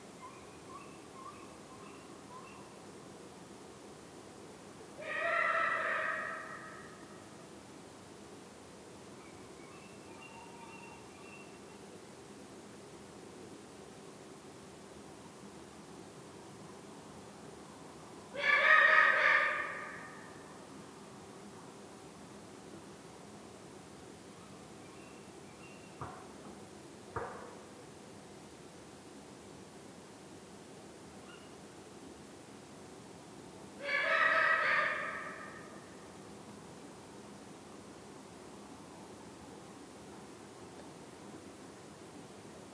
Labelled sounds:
Eurasian Eagle-Owl (Bubo bubo)
- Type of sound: song